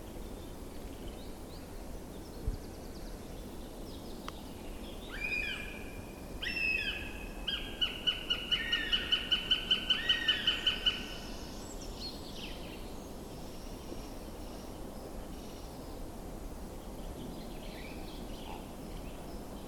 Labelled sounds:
Northern Goshawk (Accipiter gentilis)
- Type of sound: call